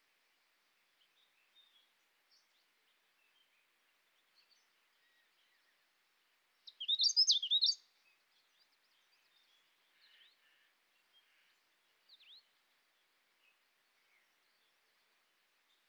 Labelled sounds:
Alström's Warbler (Phylloscopus soror)
- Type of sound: song